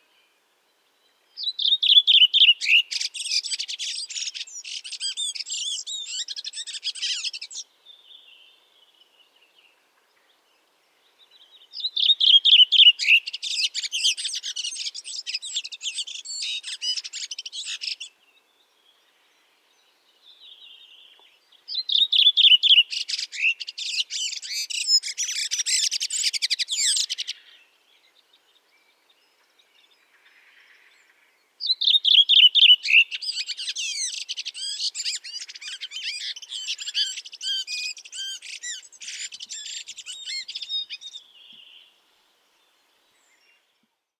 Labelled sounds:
Redwing (Turdus iliacus)
- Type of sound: song